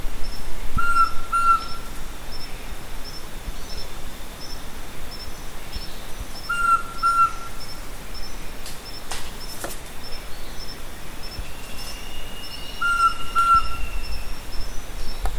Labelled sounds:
East Brazilian Pygmy Owl (Glaucidium minutissimum)
- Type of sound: song
- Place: Mata do Charme, Boa Nova-BA, Bahia, Brazil
- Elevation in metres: 800
- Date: 2018-09-15 15:30